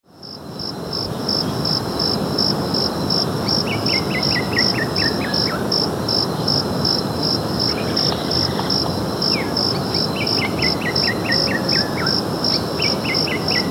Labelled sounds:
Blue-grey Saltator (Saltator coerulescens)
- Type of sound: song
- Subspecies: azarae
- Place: Morona-Santiago: e-slope Cord. de Cutucú: Uuntsuants, Ecuador
- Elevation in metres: 520
- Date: 2002-02-02